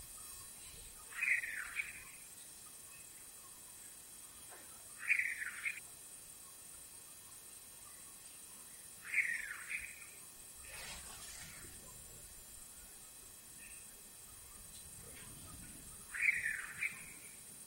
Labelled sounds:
Blue Pitta (Hydrornis cyaneus)
- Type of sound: song
- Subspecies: aurantiacus
- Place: (Phnom Aoral) ឃុំ ត្រពាំងជោ, ស្រុកឱរ៉ាល់, ខេត្តកំពង់ស្ពឺ, Cambodia
- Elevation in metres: 1700
- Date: 2015-02-13 09:30